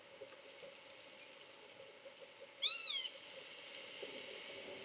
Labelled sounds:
Northern Lapwing (Vanellus vanellus)
- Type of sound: call
- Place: Tacumshin Lake (East End), County Wexford, Ireland
- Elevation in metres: 0
- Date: 2024-02-04 07:30